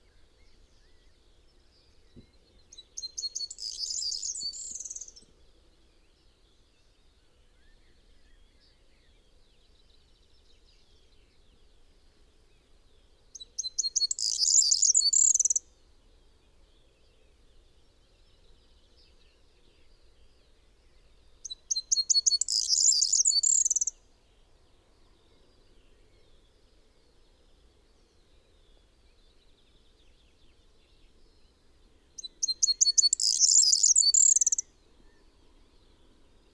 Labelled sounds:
Corn Bunting (Emberiza calandra)
- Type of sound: song
- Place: Ryedale District, (near Helperthorpe), North Yorkshire, England, United Kingdom
- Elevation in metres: 90
- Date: 2021-06-28 06:13